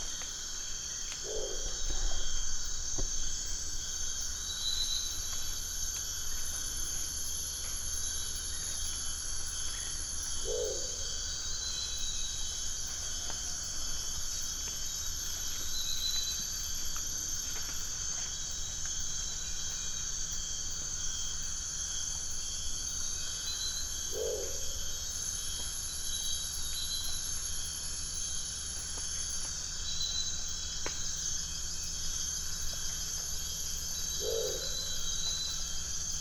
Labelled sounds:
Crested Owl (Lophostrix cristata)
- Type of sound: song
- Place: Sani Lodge, Sucumbíos, Ecuador
- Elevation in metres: 240
- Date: 2022-07-24 19:30